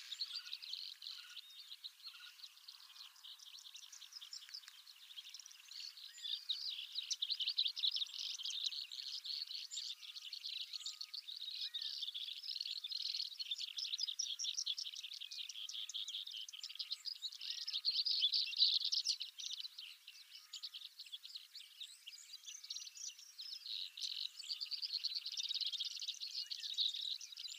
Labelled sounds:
Brewer's Sparrow (Spizella breweri)
- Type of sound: song